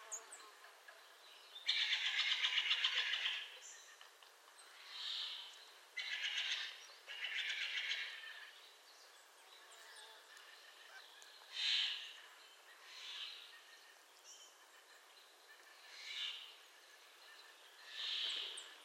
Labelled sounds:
Steller's Jay (Cyanocitta stelleri)
- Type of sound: call